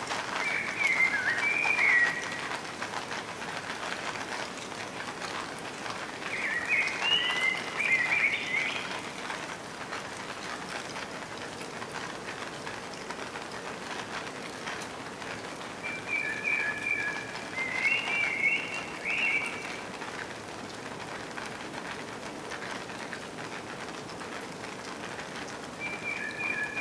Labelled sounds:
Common Blackbird (Turdus merula)
- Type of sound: song